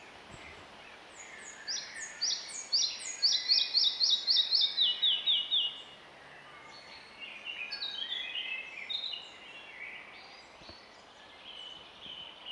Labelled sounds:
Red-breasted Flycatcher (Ficedula parva)
- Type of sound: song
- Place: Poznań, Poznań County, Greater Poland Voivodeship, Poland
- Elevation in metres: 80
- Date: 2021-05-28 18:30